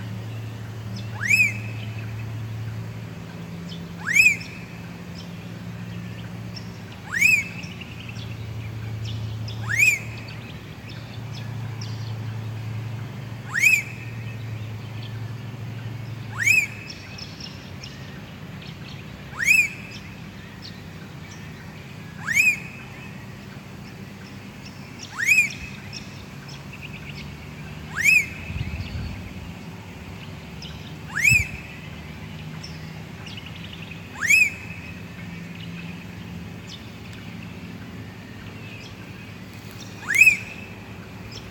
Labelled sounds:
Blue-faced Honeyeater (Entomyzon cyanotis)
- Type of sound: call